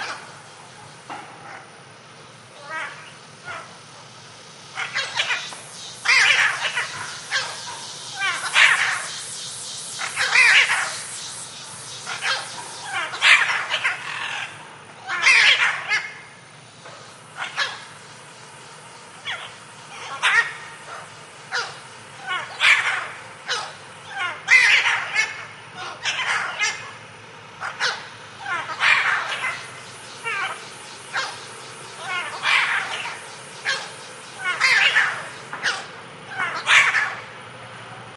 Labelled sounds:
Scarlet Macaw (Ara macao)
- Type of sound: conversational gobbling